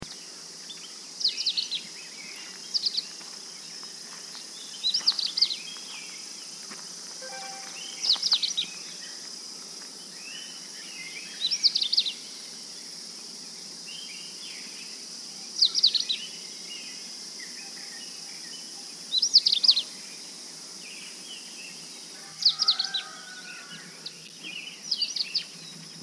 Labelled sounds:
Indian Robin (Copsychus fulicatus)
- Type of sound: song
- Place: Pale-Velsao, Goa, India
- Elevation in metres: 10
- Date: 2020-05-07 07:40